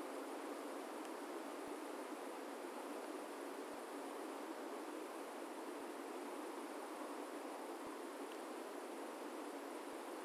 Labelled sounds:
Tawny Owl (Strix aluco)